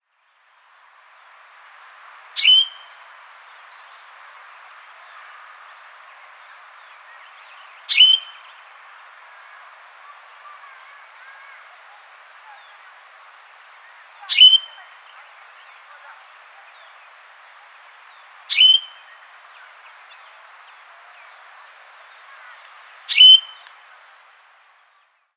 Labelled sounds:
Sombre Greenbul (Andropadus importunus)
- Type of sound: call
- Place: Kirstenbosch, Cape Town, South Africa
- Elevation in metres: 140
- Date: 2012-09-24 16:00